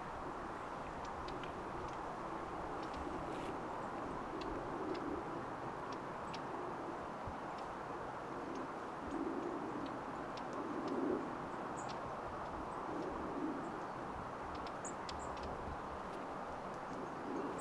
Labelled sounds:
Long-tailed Tit (Aegithalos caudatus)